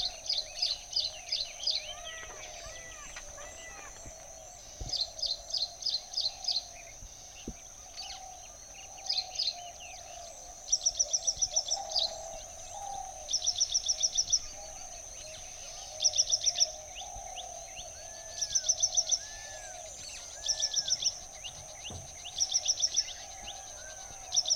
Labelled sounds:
Ashy Prinia (Prinia socialis)
- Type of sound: song